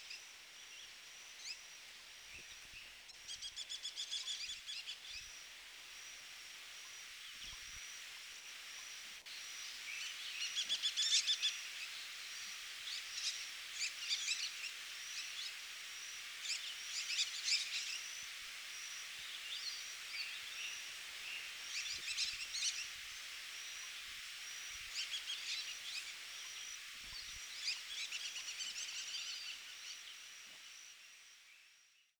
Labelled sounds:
White-eared Parakeet (Pyrrhura leucotis)
- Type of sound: call
- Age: adult
- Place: APA Alto Iguaçu, ReBio Tinguá, Xerém, Duque de Caxias, RJ, Brazil
- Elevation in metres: 60
- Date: 2020-11-06 09:52